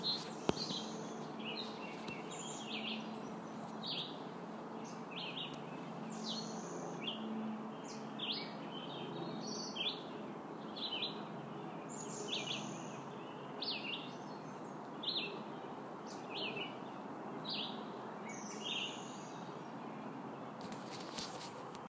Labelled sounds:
Red-eyed Vireo (Vireo olivaceus)
- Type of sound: song
- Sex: male
- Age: adult
- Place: Burnaby, Greater Vancouver, British Columbia, Canada
- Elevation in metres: 20
- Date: 2020-06-06 12:30